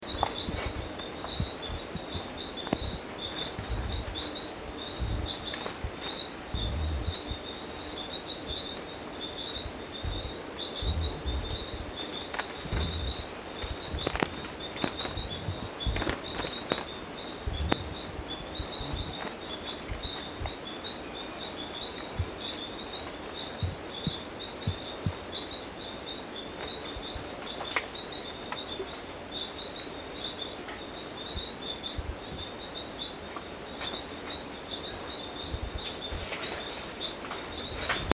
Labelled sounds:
Greater Flowerpiercer (Diglossa major)
- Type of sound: call
- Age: adult
- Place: Uiramutã, State of Roraima, Brazil
- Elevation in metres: 1600
- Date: 2019-12-12 07:00